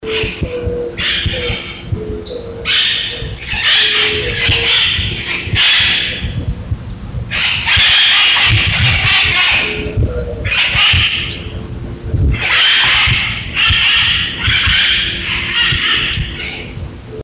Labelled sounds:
Red-masked Parakeet (Psittacara erythrogenys)
- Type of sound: flight call
- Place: Quebrada Negrahuasi, Laquipampa, Peru
- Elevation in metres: 600
- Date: 2007-12-19 9:30
- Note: Sevelar birds involved, maybe 20